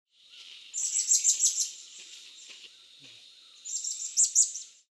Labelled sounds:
Sri Lanka Hanging Parrot (Loriculus beryllinus)
- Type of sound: call
- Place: Kudawa area, Sri Lanka
- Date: 2016-03-31 9:00